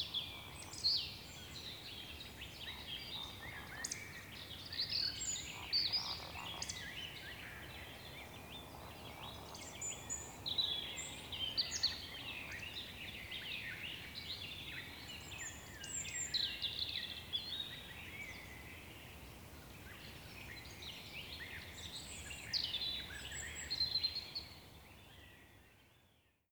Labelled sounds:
Eurasian Woodcock (Scolopax rusticola)
- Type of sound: song